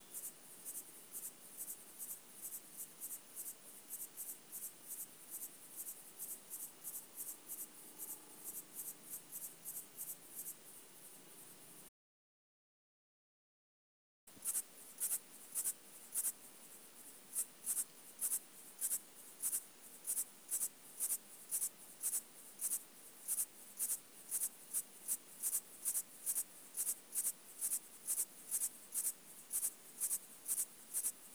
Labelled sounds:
Liara magna
- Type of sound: calling song
- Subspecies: magna
- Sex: male
- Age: adult
- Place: Chiang Mai, 11 km NE Samoeng, Thailand
- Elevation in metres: 1100
- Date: 1991-10-11
- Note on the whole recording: Filename: 0500.wav; tape: UX-Pro90; tape no.: SO7/91:419-449